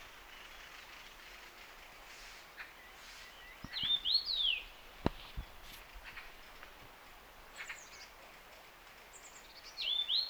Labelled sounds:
Common Rosefinch (Carpodacus erythrinus)
- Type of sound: song
- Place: Wierzbówka, Jelenia Góra, Dolnośląskie, Poland
- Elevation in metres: 340
- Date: 2020-06-29 11:51